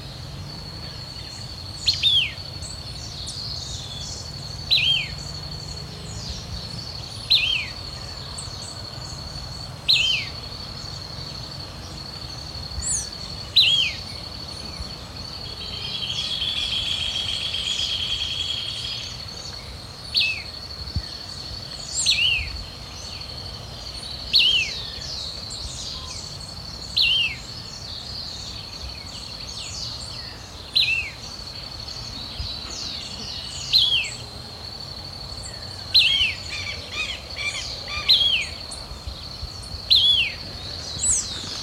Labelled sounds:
Small-billed Elaenia (Elaenia parvirostris)
- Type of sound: call